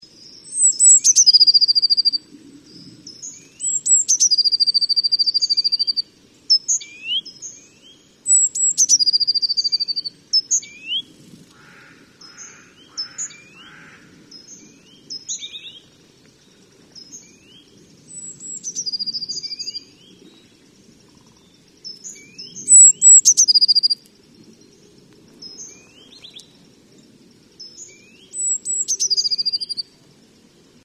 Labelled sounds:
Eurasian Blue Tit (Cyanistes caeruleus)
- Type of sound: song
- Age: adult
- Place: Navàs, El Bages, Catalunya, Spain
- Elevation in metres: 550
- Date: 2022-03-27 09:00
- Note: Parus major call at 0:06, 0:10